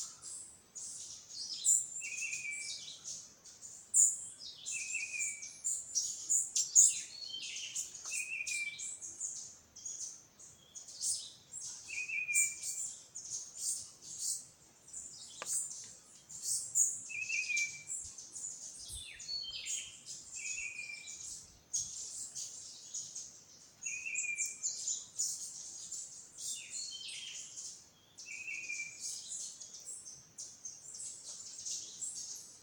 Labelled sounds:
Tawny-crested Tanager (Tachyphonus delatrii)
- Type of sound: song